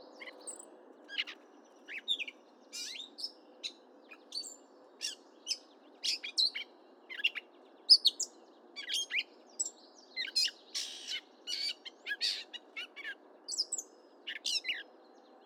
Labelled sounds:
Grey Catbird (Dumetella carolinensis)